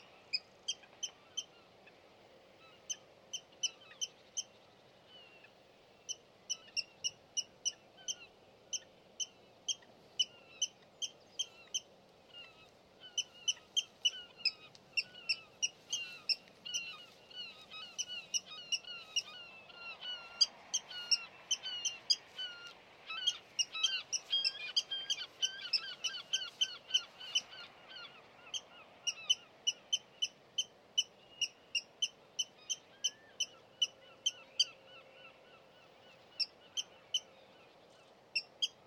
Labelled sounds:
Water Rail (Rallus aquaticus)
- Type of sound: call